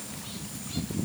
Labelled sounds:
Ashy Woodswallow (Artamus fuscus)
- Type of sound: call, flight call
- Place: Song Phi Nong, Kaeng Krachan District, Phetchaburi, Thailand
- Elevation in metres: 110
- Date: 2023-11-24 10:18